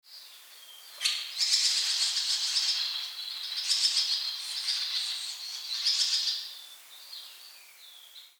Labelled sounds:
Barn Swallow (Hirundo rustica)
- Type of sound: call
- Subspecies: rustica
- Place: Purbeck, Dorset, England, United Kingdom
- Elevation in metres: 95
- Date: 2001-06-18
- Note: Adult visiting nest in St Aldhelm's Norman Chapel